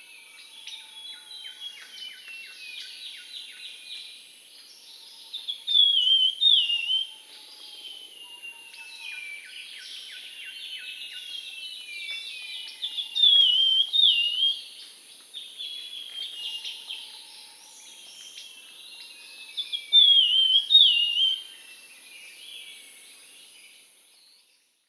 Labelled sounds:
Grey-headed Babbler (Stachyris poliocephala)